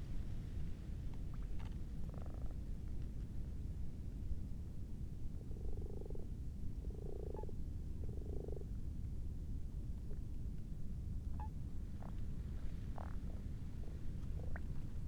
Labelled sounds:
Common Frog (Rana temporaria)
- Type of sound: advertisement call